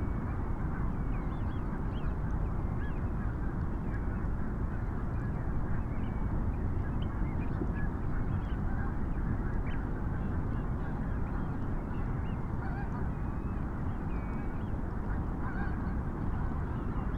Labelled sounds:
Pink-footed Goose (Anser brachyrhynchus)